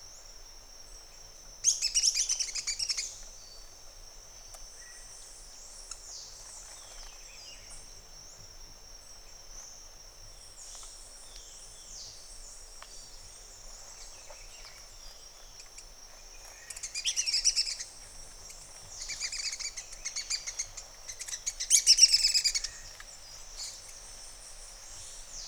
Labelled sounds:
Alagoas Tyrannulet (Phylloscartes ceciliae)
- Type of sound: song
- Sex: female, male
- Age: adult
- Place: Serra do Quengo, Usina Frei Caneca, Jaqueira, Pernambuco, Brazil
- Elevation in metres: 750
- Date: 2023-11-20 08:05